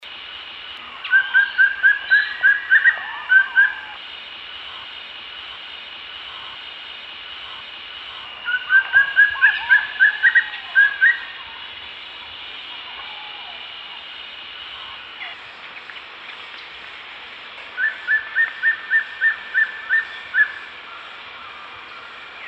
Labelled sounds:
Wing-barred Piprites (Piprites chloris)
- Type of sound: song
- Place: Parque Estadual Chandless, Santa Rosa do Purus, Acre, Brazil
- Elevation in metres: 260
- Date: 2008-08-03 8:56